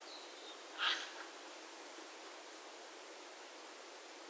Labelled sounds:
Eurasian Jay (Garrulus glandarius)
- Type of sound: call
- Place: Stadtwald Augsburg, WEST OF LANGES GERÄUMT, Germany
- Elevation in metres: 500
- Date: 2015-06-05 09:00